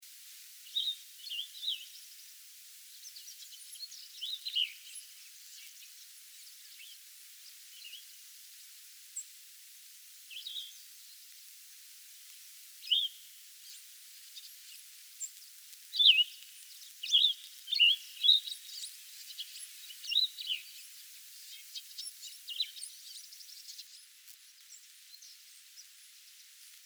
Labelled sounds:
Cassin's Vireo (Vireo cassinii)
- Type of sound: song
- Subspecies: cassinii
- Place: Portal, Arizona, United States
- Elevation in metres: 1400
- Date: 2022-04-21 08:07